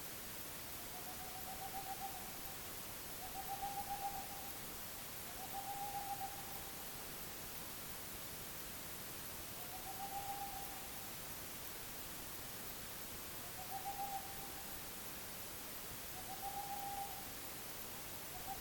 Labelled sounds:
Boreal Owl (Aegolius funereus)